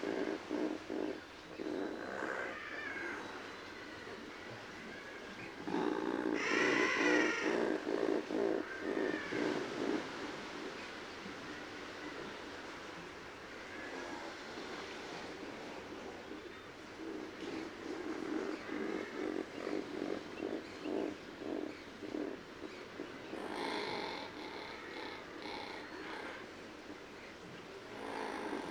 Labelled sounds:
Razorbill (Alca torda)
- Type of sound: call